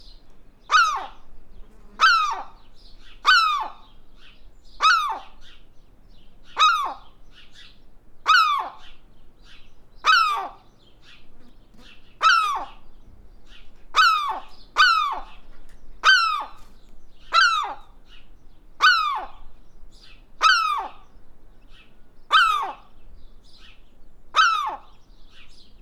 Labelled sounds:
European Herring Gull (Larus argentatus)
- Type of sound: call
- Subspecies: argenteus
- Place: St Mary's (near Belmont), Isles of Scilly, England, United Kingdom
- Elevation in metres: 30
- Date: 2019-06-24 12:01
- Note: Bird calling from a rooftop nesting site. Recording entirely unedited except for cropping endpoint. Equipment: Sennheiser ME66 mic with Fostex FR2-LE recorder. Same as XC483105